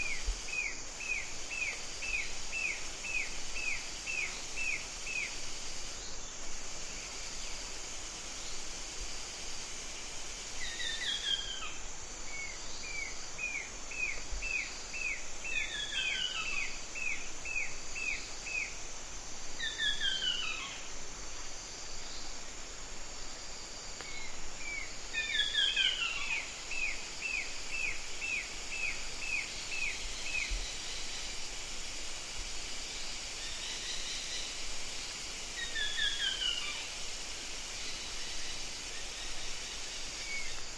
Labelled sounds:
Ihering's Antwren (Myrmotherula iheringi)
- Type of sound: song